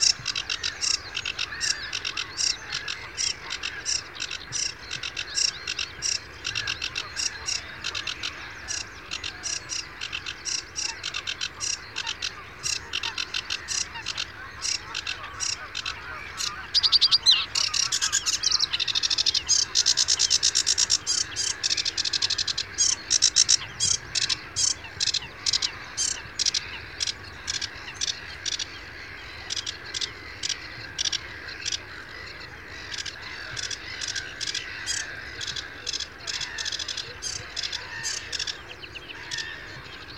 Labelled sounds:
Sedge Warbler (Acrocephalus schoenobaenus)
- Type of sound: song